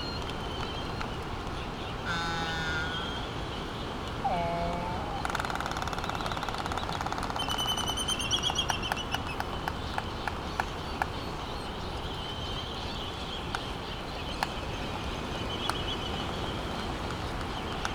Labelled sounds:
Laysan Albatross (Phoebastria immutabilis)
- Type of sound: display